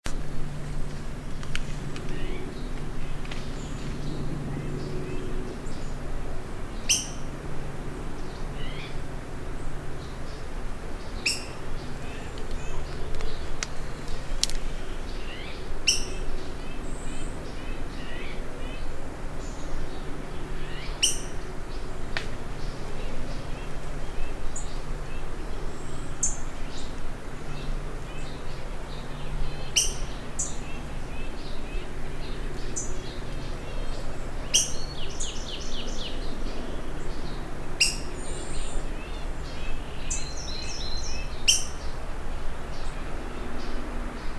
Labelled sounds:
Black-headed Grosbeak (Pheucticus melanocephalus)
- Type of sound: call
- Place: Swan Lake, Victoria, Vancouver Island, BC, Canada
- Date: 2012-08-26 08:33